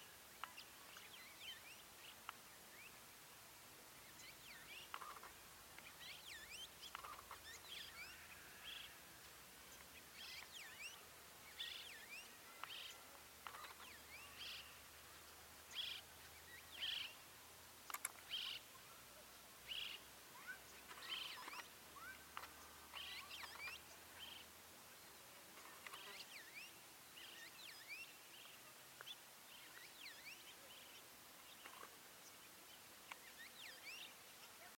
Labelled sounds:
Yemen Serin (Crithagra menachensis)
- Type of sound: call